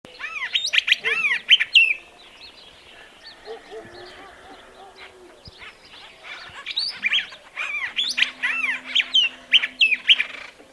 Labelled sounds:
Curve-billed Thrasher (Toxostoma curvirostre)
- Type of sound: song
- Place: Parque Nacional Cumbres de Majalca, Chihuahua, Mexico
- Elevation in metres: 2500
- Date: 2005-03-20 06:45
- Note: Two short strophes from what is often a much longer song. Acorn Woodpeckers in the background complicate listening to the second strophe